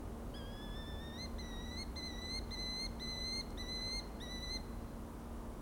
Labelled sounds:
Merlin (Falco columbarius)
- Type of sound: begging call
- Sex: female
- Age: adult
- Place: Dubna, Gorod Dubna, Moskovskaya oblast', Russian Federation
- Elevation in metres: 130
- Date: 2023-04-17 10:28
- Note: The bird was seen on in the canopy of a birch tree calling to a male that was also seen nearby. Weather conditions - overcast skies, no precipitation, almost no wind, temperature +14 C